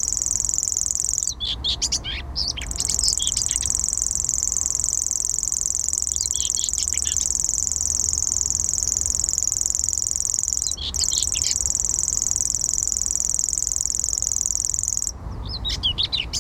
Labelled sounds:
Common Grasshopper Warbler (Locustella naevia)
- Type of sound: song